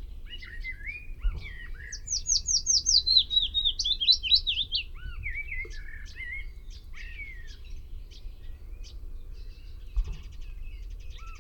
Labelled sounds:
Willow Warbler (Phylloscopus trochilus)
- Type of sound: song